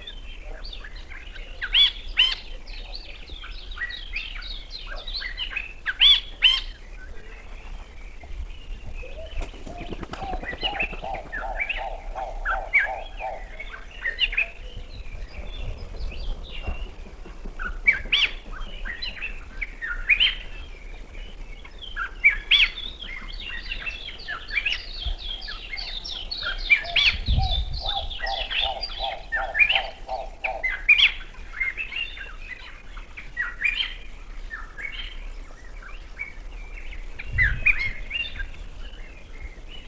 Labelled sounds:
Yellow-throated Greenbul (Arizelocichla chlorigula)
- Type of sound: song
- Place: Ndundulu, Udzungwa Mts, Iringa Region, Tanzania
- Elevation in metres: 1800
- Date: 2011-10-28 18:17